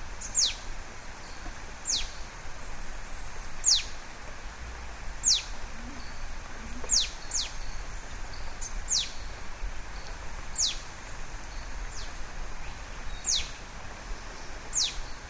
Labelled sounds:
Mountain Bulbul (Ixos mcclellandii)
- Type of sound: call